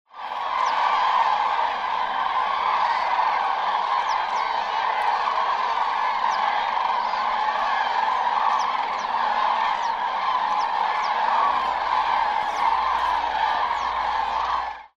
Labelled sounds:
Common Crane (Grus grus)
- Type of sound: call
- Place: Ethiopia Lake Chelekleka, Ethiopia
- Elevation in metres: 2000
- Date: 2011-02-19 07:00